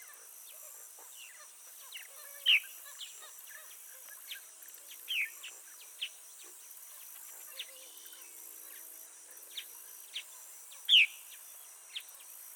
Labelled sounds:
Purple Martin (Progne subis)
- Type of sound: call